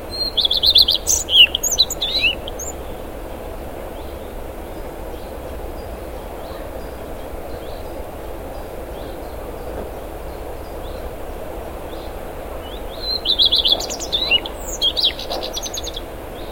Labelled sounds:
Common Redstart (Phoenicurus phoenicurus)
- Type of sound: song